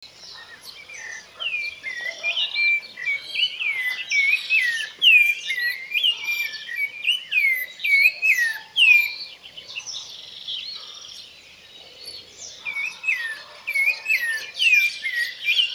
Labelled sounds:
Rufous-bellied Thrush (Turdus rufiventris)
- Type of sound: song
- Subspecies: rufiventris
- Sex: male
- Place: Pelotas, Pelotas, Rio Grande do Sul, Brazil
- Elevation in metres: 0
- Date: 2015-10-07 05:40